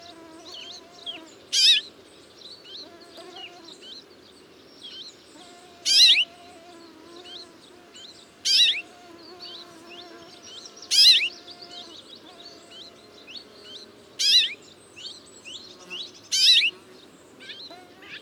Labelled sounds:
Common Rosefinch (Carpodacus erythrinus)
- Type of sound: call
- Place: Penderi, Valles pagasts, Latvia
- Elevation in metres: 40
- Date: 2005-07-12 07:55